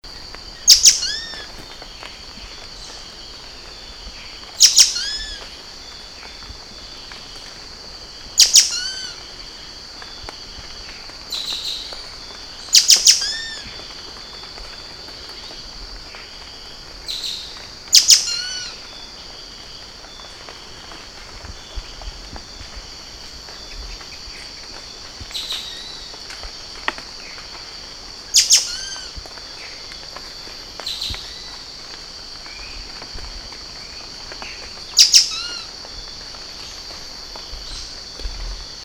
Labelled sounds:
Elegant Woodcreeper (Xiphorhynchus elegans)
- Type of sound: call
- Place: Itaituba, Para, Brazil
- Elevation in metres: 70
- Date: 2013-10-03 08:30